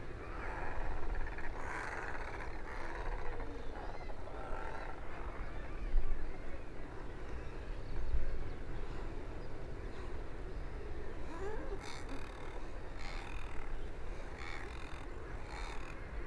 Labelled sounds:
Razorbill (Alca torda)
- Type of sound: call